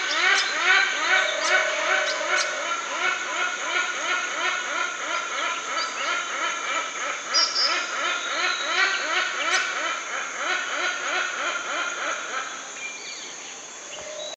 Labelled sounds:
Black-and-white-casqued Hornbill (Bycanistes subcylindricus)
- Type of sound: song